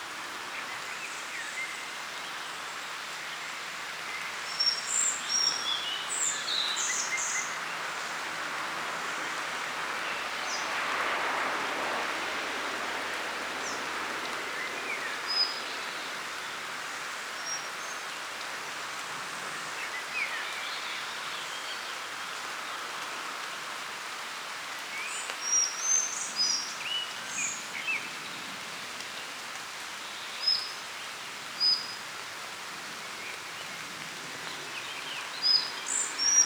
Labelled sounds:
Collared Flycatcher (Ficedula albicollis)
- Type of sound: song